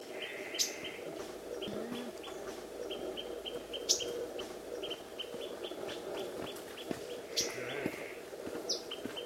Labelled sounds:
Mourning Warbler (Geothlypis philadelphia)
- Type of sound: call
- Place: Cabañas San Isidro, Cosanga, Napo, Ecuador
- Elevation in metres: 2000
- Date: 2011-11-16 15:00
- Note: First record for the San Isidro lodge list and unusually high in Ecuador